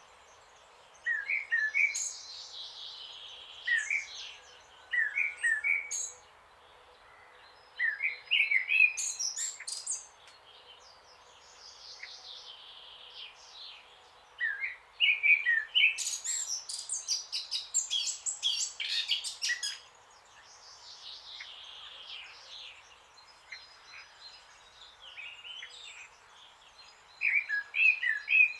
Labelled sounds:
Eurasian Blackcap (Sylvia atricapilla)
- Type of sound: song